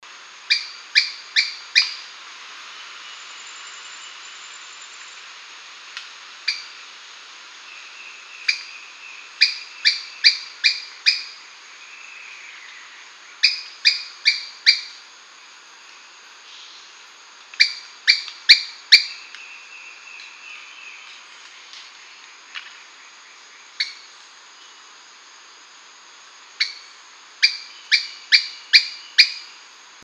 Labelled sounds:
Helmeted Pygmy Tyrant (Lophotriccus galeatus)
- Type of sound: call
- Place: Brownsberg Natuurpark, Brokopondo, Suriname
- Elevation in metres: 480
- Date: 2019-08-06 09:27
- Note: Though bird seen, and believed to be Hemitriccus, conditions of sighting were not ideal (high in foliage), and some doubt is possible over ID. Same individual as in XC520037